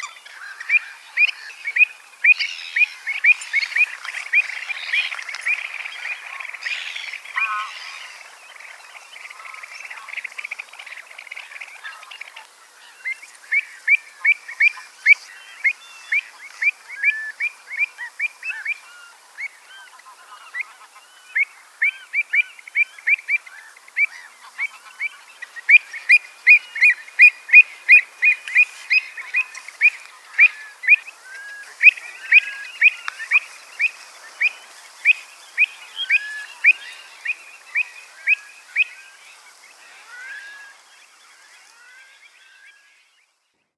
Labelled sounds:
Pied Avocet (Recurvirostra avosetta)